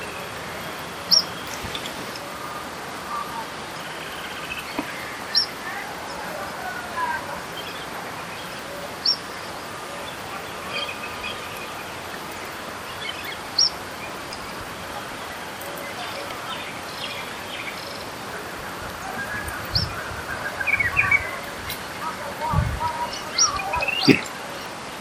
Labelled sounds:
Scarlet Flycatcher (Pyrocephalus rubinus)
- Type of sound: song
- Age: adult
- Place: Santa Rita do Novo Destino, Goiás, Chácara Jayrson, Brazil
- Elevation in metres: 500
- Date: 2020-07-14 9:37